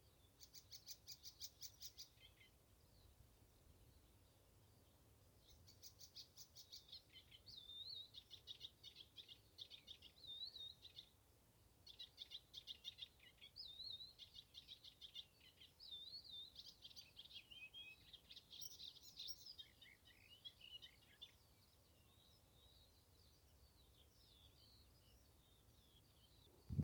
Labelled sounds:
Icterine Warbler (Hippolais icterina)
- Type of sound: song